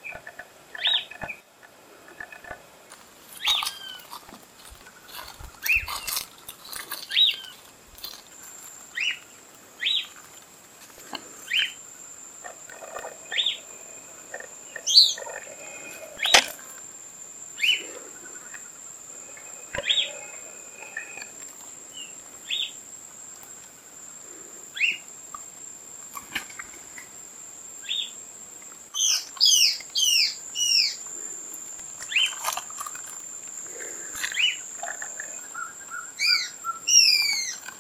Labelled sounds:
Lesser Elaenia (Elaenia chiriquensis)
- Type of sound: song